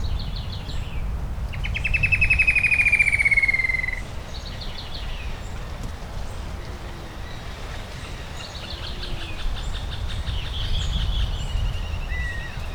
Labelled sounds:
Straight-billed Woodcreeper (Dendroplex picus)
- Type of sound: song
- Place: Falls of the Madiera, Pando/Beni, BO, Bolivia
- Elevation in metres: 150
- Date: 2005-10-27 08:30
- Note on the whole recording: track T281. Habitat: Island. Weather: Hot, humid. Perch height: 3m. Distance to observer: 12m. Id-ed by: Voice+sight. Sex of main vocalizer: ?. Number vocalizing: 1